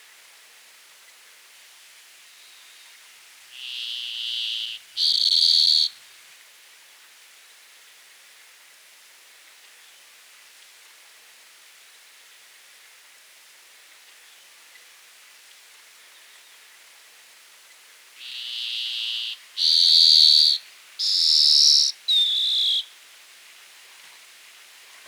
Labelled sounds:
Plain-colored Seedeater (Catamenia inornata)
- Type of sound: song